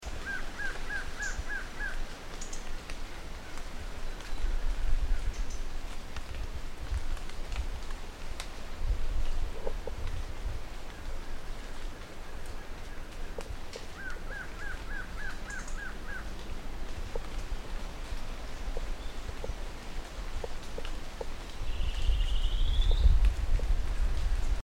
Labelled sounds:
Variable Antshrike (Thamnophilus caerulescens)
- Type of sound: song
- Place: Graça, Ceará, Brazil
- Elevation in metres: 900
- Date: 2021-10-24 07:12